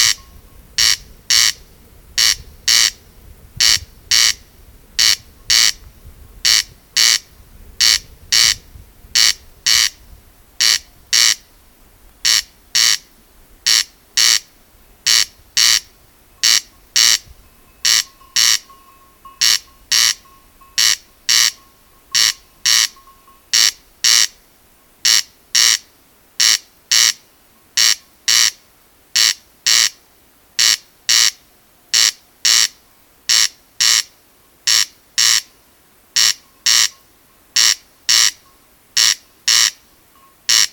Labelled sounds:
Corn Crake (Crex crex)
- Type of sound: song